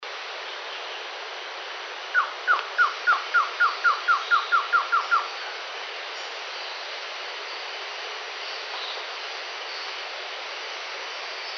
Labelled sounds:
Black Antshrike (Thamnophilus nigriceps)
- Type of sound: song
- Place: RNA El Paujil, Serrania de las Quinchas, Santander, Colombia
- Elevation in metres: 190
- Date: 2007-06-14 07:06